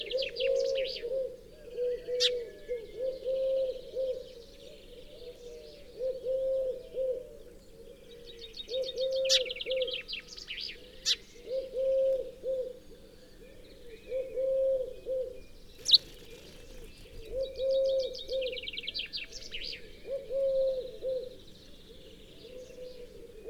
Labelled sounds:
Eurasian Tree Sparrow (Passer montanus)
- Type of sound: call
- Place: Ryedale District (near Helperthorpe), North Yorkshire, England, United Kingdom
- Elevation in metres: 80
- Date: 2013-06-13 04:28